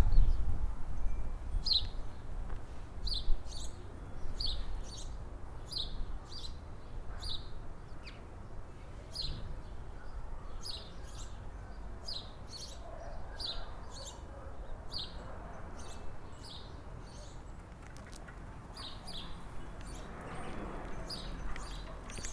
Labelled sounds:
House Sparrow (Passer domesticus)
- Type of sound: song